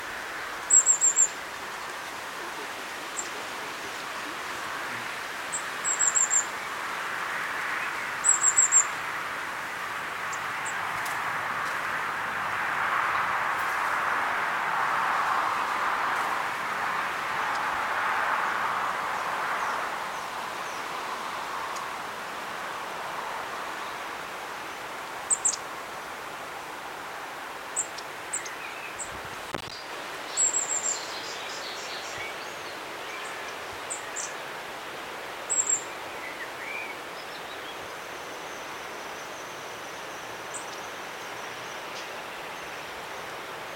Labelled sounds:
Long-tailed Tit (Aegithalos caudatus)
- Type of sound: call
- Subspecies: irbii
- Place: Benavente, Benavente, Santarém, Portugal
- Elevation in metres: 0
- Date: 2022-04-22 17:30